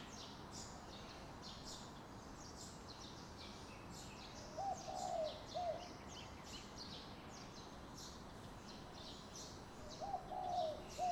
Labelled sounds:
Spotted Dove (Spilopelia chinensis)